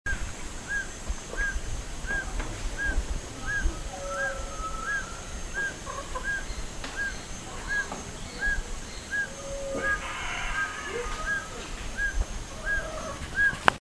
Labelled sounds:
Black Bushbird (Neoctantes niger)
- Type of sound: song
- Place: San Jose de Guaviare - Departamento del Guaviare, Colombia
- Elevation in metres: 50
- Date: 2012-06-26 08:31